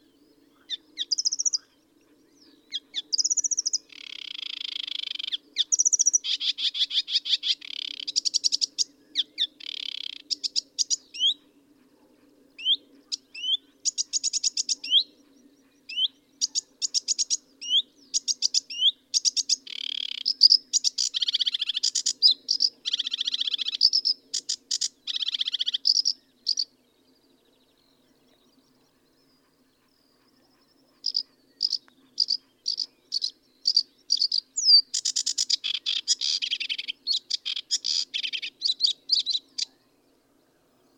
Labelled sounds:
Sedge Warbler (Acrocephalus schoenobaenus)
- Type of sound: song